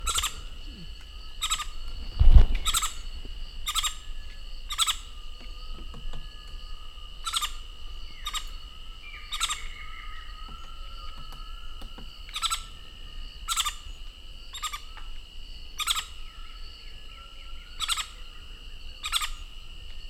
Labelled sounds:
Crimson-crested Woodpecker (Campephilus melanoleucos)
- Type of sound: call
- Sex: male
- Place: San Joaquin (near Puerto Ustarez), Mamore, Departamento del Beni, Bolivia
- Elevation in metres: 140
- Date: 2021-08-13 18:17
- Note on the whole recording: in High humid forest